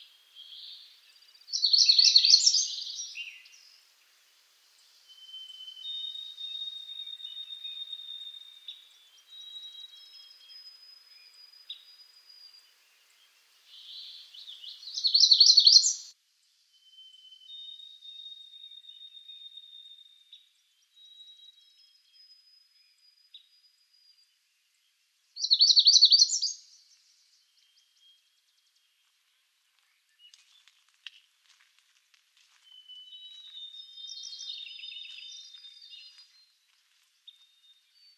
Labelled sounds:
Magnolia Warbler (Setophaga magnolia)
- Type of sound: song